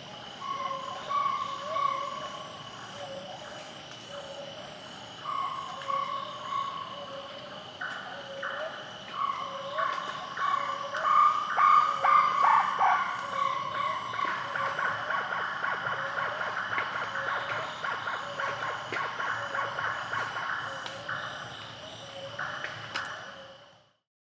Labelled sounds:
Jungle Owlet (Glaucidium radiatum)
- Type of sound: song